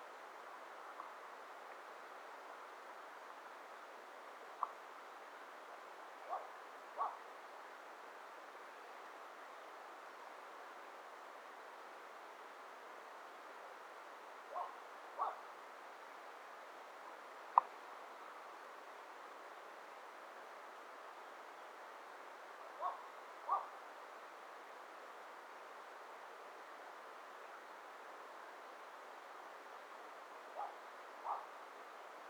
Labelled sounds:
Ural Owl (Strix uralensis)
- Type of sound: alarm call